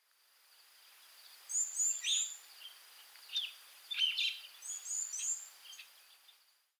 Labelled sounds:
Red-cheeked Cordon-bleu (Uraeginthus bengalus)
- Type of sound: call
- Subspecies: bengalus
- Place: Lompoul, Louga Region, Senegal
- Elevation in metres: 20
- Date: 2019-12-01 08:00